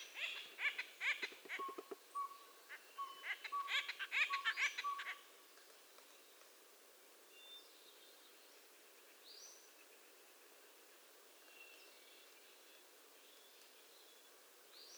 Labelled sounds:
Mountain Pygmy Owl (Glaucidium gnoma)
- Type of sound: call